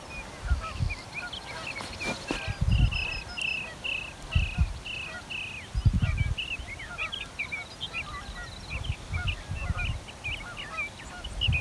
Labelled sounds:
Sage Thrasher (Oreoscoptes montanus)
- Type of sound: song
- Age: adult
- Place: Arapaho NWR Auto Tour, Jackson Cty, Colorado, United States
- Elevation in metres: 2500
- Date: 2020-05-04 8:45
- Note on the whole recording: natural vocalization from sage brush